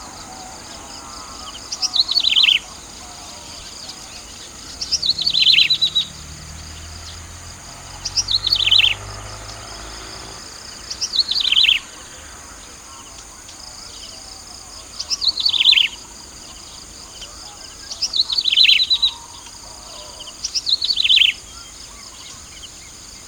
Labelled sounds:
Yellow-bellied Prinia (Prinia flaviventris)
- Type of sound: song
- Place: Lat Krabang, Thailand
- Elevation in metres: 0
- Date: 2019-03-23 07:00